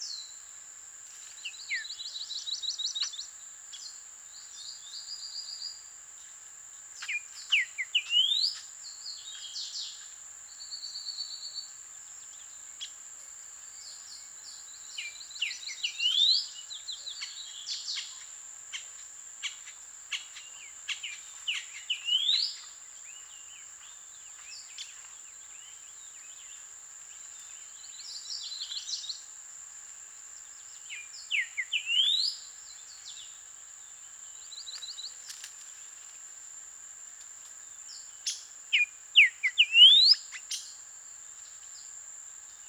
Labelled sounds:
Cinnamon-bellied Saltator (Saltator grandis)
- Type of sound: song